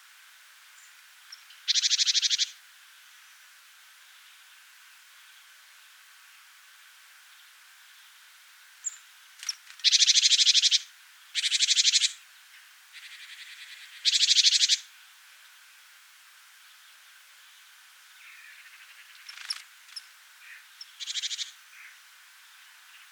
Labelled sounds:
Great Tit (Parus major)
- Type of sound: call
- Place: Tombeek Kerkstraat (near Overijse), Vlaams-Brabant, Vlaanderen, Belgium
- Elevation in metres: 50
- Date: 2021-03-07 07:00